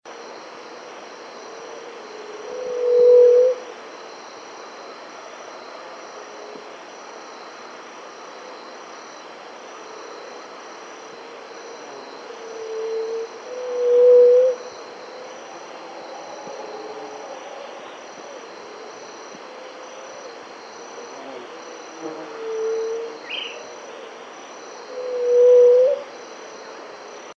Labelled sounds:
White-tipped Dove (Leptotila verreauxi)
- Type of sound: song
- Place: Igarapé do Franquinho, Ilha do Bailique, Arquipélago do Bailique, Macapá, Amapá, Brazil
- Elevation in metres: 10
- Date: 1996-11-16 7:41
- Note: DCB 123-15b